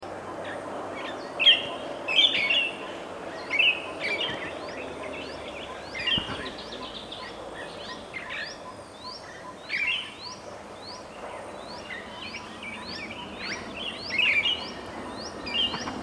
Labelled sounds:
Stuhlmann's Starling (Poeoptera stuhlmanni)
- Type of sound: call
- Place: Rondo Retreat (Lower garden), Kakamega Forest, Kenya
- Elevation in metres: 1600
- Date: 2016-11-14 06:30